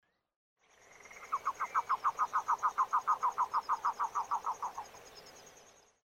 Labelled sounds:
Dark-billed Cuckoo (Coccyzus melacoryphus)
- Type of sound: call
- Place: Reserva Otamendi, Campana, Buenos Aires, Argentina
- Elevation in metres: 20